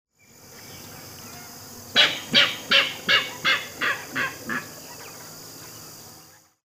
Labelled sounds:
King Rail (Rallus elegans)
- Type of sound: call
- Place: Viera Wetlands, Florida, United States
- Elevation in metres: 10
- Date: 2019-01-01 09:06